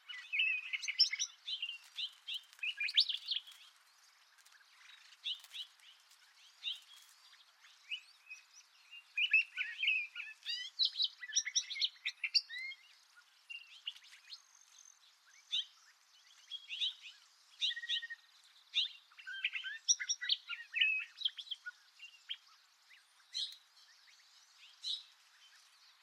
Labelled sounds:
Curve-billed Thrasher (Toxostoma curvirostre)
- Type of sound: call